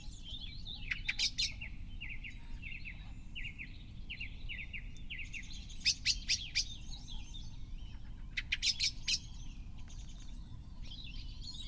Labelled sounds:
European Robin (Erithacus rubecula)
- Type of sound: song